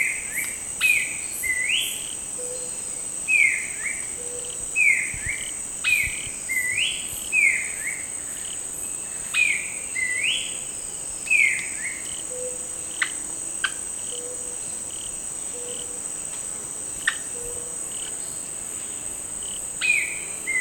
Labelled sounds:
Varzea Schiffornis (Schiffornis major)
- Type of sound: call